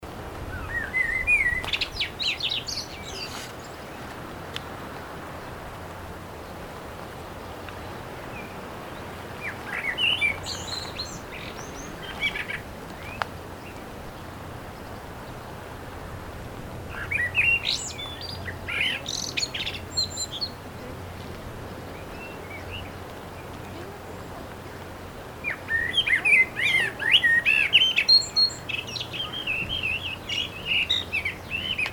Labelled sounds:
Common Blackbird (Turdus merula)
- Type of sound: song
- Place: Burgazadası Mahallesi, Adalar, İstanbul, Turkey
- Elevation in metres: 50
- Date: 2019-05-01 12:00